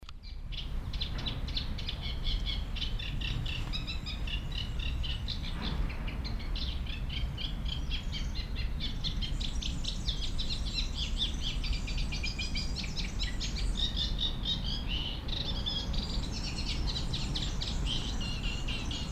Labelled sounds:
Eurasian Reed Warbler (Acrocephalus scirpaceus)
- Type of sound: song
- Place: Plaiaundi, Irun, Gipuzkoa, Euskadi, Spain
- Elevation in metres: 0
- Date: 2016-05-27 10:20